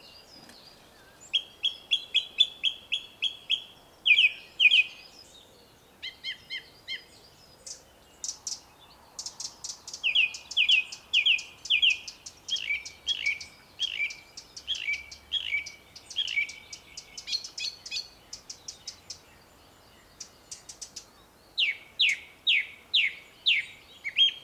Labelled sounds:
Song Thrush (Turdus philomelos)